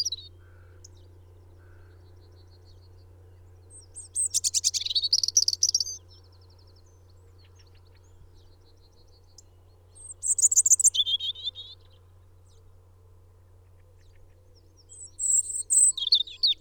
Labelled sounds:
European Robin (Erithacus rubecula)
- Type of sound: song